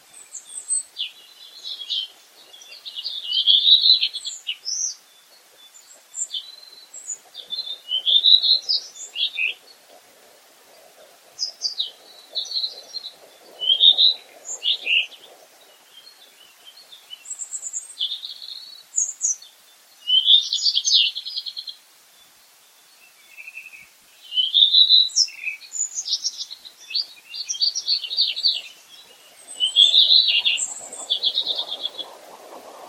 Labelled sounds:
Common Redstart (Phoenicurus phoenicurus)
- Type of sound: song